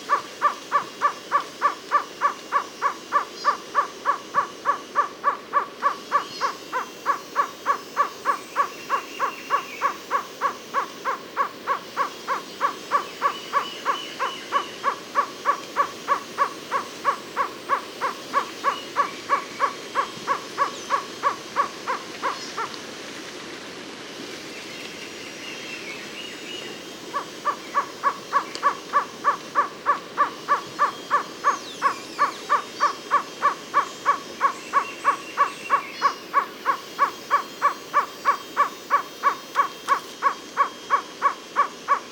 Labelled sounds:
Slaty-tailed Trogon (Trogon massena)
- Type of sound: song